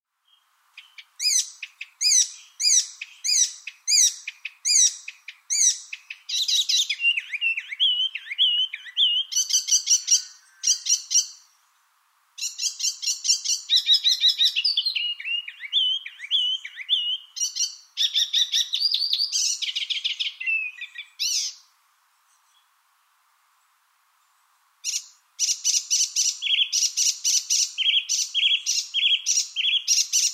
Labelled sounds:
Icterine Warbler (Hippolais icterina)
- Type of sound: song
- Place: NAM-locatie Drooggemaakte Grote Polder, Stompwijk, ZH, Netherlands
- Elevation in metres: -10
- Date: 2011-06-07 07:00